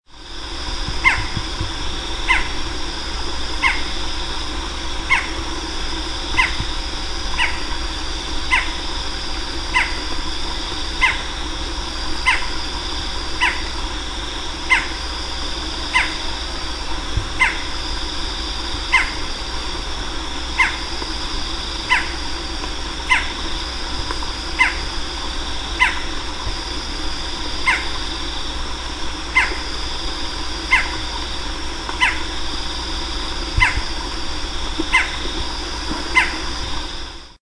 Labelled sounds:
Barred Forest Falcon (Micrastur ruficollis)
- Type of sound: song?
- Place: Palmerani Track, Puno, Peru
- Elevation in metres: 1130
- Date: 2011-05-26 6:50
- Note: After playback. Not seen